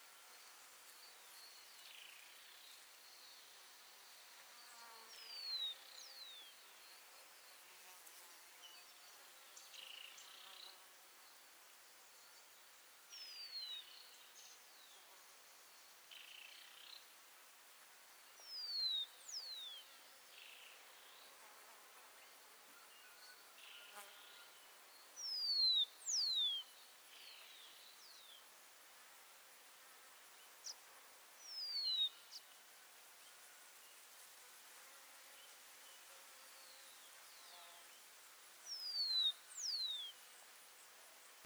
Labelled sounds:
Rufous-collared Sparrow (Zonotrichia capensis)